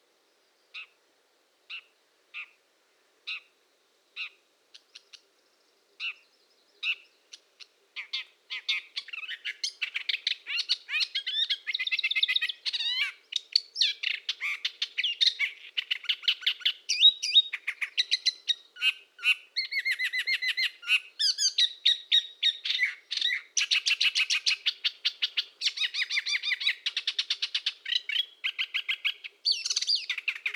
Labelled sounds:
Thick-billed Warbler (Arundinax aedon)
- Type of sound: song
- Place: Kabansky District, Buryatia, Russian Federation
- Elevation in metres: 440
- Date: 2019-06-26 05:00